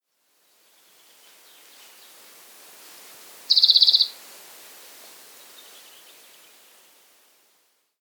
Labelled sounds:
Eastern Bonelli's Warbler (Phylloscopus orientalis)
- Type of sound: song
- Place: Dadia Forest, Greece
- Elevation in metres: 90
- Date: 2017-05-04 13:00